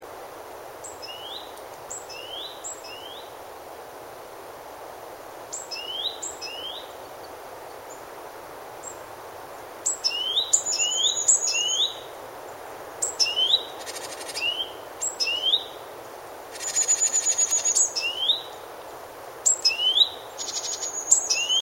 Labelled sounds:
Great Tit (Parus major)
- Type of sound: call
- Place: La Teste-de-Buch, Gironde, Aquitaine, France
- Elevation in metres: 20